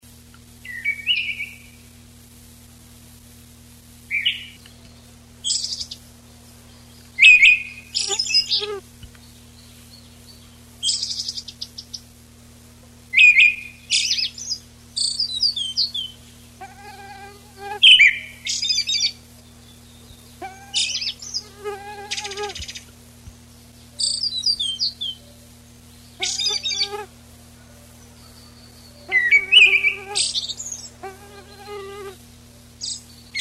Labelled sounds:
Eyebrowed Thrush (Turdus obscurus)
- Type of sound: song
- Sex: male
- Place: Irkutsky District, Irkutskaya oblast', Russian Federation
- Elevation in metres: 600
- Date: 1991-06-19 19:30